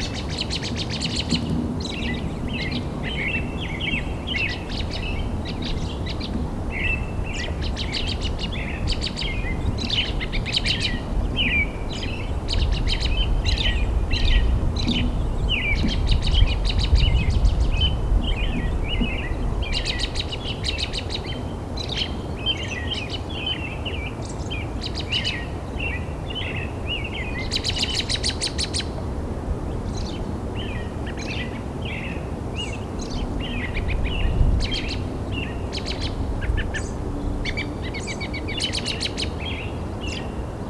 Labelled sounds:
American Robin (Turdus migratorius)
- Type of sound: song